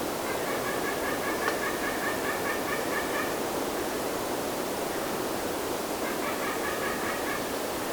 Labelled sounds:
Shelley's Greenbul (Arizelocichla masukuensis)
- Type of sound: call
- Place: Dibililo camp, Mafwemiro forest, Mpwapwa, Dodoma Region, Tanzania
- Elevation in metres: 1972
- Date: 2019-06-13 06:24